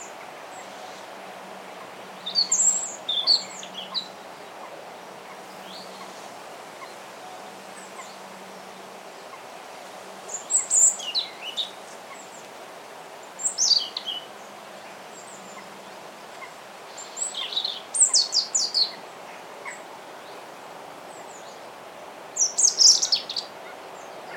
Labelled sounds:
European Robin (Erithacus rubecula)
- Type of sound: subsong